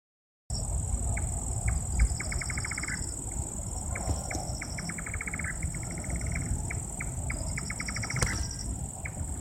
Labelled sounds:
Indian Nightjar (Caprimulgus asiaticus)
- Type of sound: call
- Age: adult
- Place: Thailavaram, Kanchipuram, Tamil Nadu, India
- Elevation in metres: 50
- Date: 2017-10-09 06:30